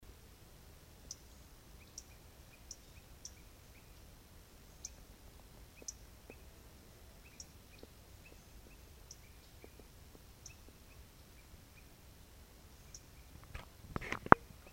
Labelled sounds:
MacGillivray's Warbler (Geothlypis tolmiei)
- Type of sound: call
- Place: Montaña de Izopo, Sector Las Moras, Honduras
- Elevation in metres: 1400
- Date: 2016-02-24 16:00